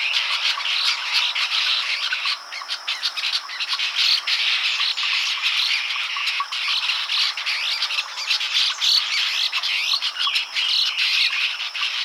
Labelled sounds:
Blue-winged Minla (Actinodura cyanouroptera)
- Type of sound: call